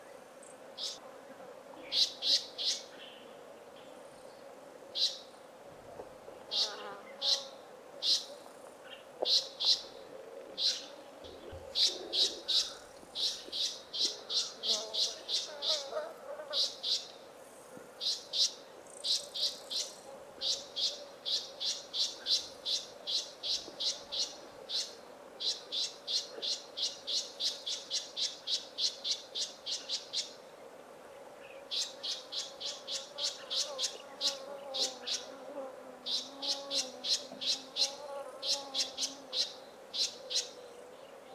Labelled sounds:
Greater Double-collared Sunbird (Cinnyris afer)
- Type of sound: song
- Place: Makana Local Municipality (near Glen Ambrose), Western District, Eastern Cape, South Africa
- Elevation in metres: 420
- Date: 2021-03-28 09:00